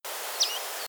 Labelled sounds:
Pallas's Leaf Warbler (Phylloscopus proregulus)
- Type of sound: call
- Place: Baikal Ringing Station, Tankhoy, Irkutsk, Russian Federation
- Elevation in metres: 440
- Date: 2018-05-15 08:31